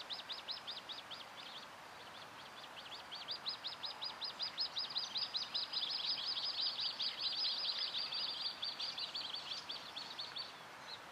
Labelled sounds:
Little Grebe (Tachybaptus ruficollis)
- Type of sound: begging call